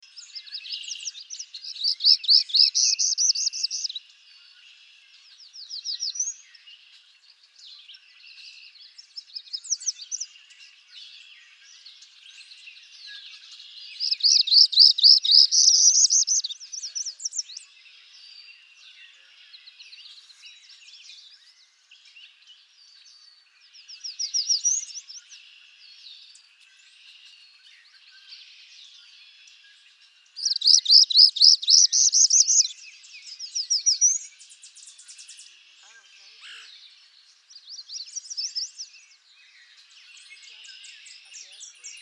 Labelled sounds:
Northern Parula (Setophaga americana)
- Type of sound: song
- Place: Tawas Point State Park (near East Tawas), Iosco County, Michigan, United States
- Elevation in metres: 180
- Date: 2023-05-18 11:31